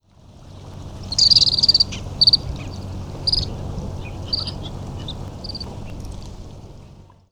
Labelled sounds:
Temminck's Stint (Calidris temminckii)
- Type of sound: alarm call
- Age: adult
- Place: Corigliano-Rossano, Province of Cosenza, Calabria, Italy
- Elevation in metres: 0
- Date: 2023-09-17 11:20